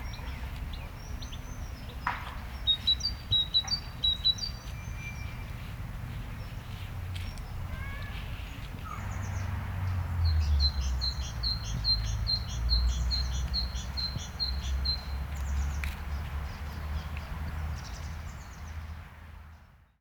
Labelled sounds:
Great Tit (Parus major)
- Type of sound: song